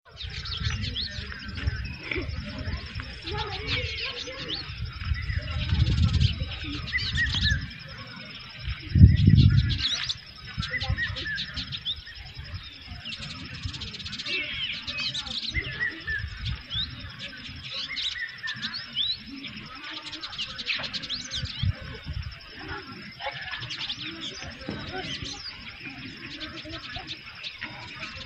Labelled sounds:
Village Indigobird (Vidua chalybeata)
- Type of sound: song
- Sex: male
- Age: adult
- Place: Mandegee farm, oloitoktok, Kenya
- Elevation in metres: 1500
- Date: 2020-11-09 9:42
- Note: a male incorporating elements of red-billed firefinch to its song